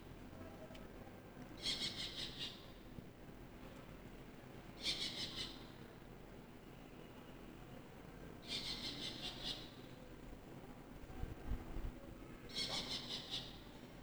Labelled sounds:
Lesser Kestrel (Falco naumanni)
- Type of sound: alarm call
- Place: acquaviva delle fonti, Italy
- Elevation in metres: 315
- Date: 2023-08-06 16:30